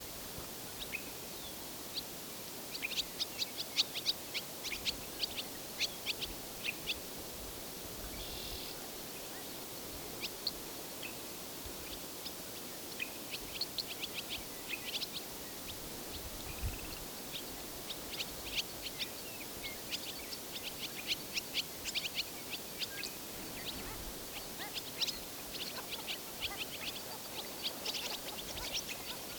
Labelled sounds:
Barn Swallow (Hirundo rustica)
- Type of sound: call
- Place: Railroad Rd wetland, Carbon County, Montana, United States
- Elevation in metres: 1400
- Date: 2017-05-19 13:14